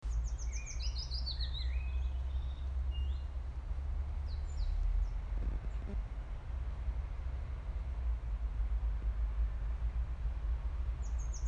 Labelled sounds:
Willow Warbler (Phylloscopus trochilus)
- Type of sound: song
- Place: Uppsala Akad Sjh ingång 6 (near Uppsala), Uppsala, Uppsala län, Sweden
- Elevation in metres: 10
- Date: 2020-05-04 11:50